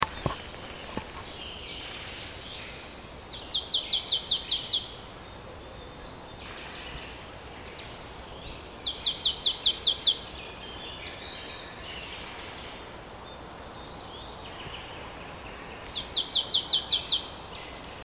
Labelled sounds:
Marsh Tit (Poecile palustris)
- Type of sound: song
- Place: Castricum, Castricum, Noord-Holland, Netherlands
- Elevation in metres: 20
- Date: 2013-04-21 10:00